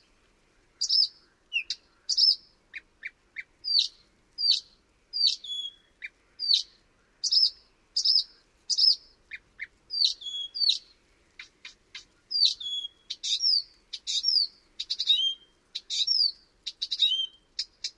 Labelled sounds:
Blyth's Reed Warbler (Acrocephalus dumetorum)
- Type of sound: song